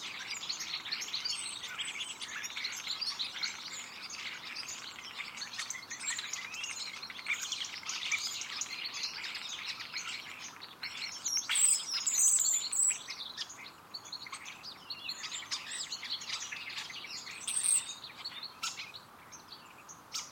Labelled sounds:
Common Starling (Sturnus vulgaris)